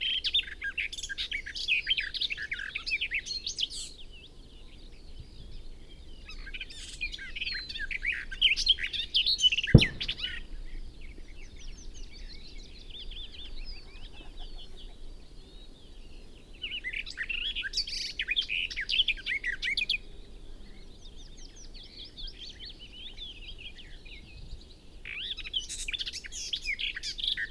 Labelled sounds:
Garden Warbler (Sylvia borin)
- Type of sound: song